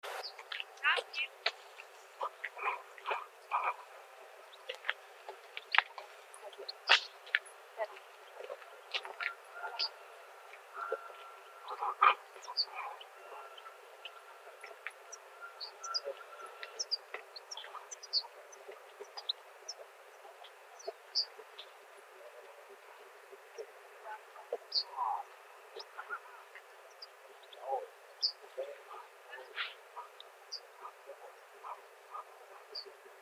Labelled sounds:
Yellowhammer (Emberiza citrinella)
- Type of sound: call
- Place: East of AWO-Wohnheim, Haunstetten Ost - & here Augsburger Stadtwald, Germany
- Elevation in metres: 500
- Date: 2018-01-11 10:30